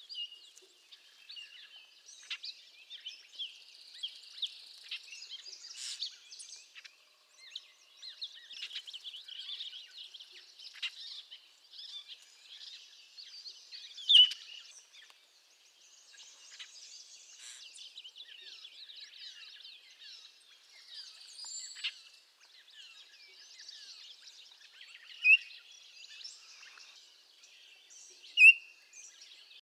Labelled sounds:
Baltimore Oriole (Icterus galbula)
- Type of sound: call